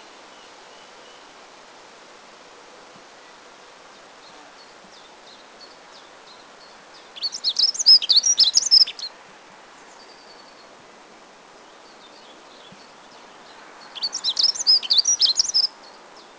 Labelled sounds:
Dunnock (Prunella modularis)
- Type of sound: song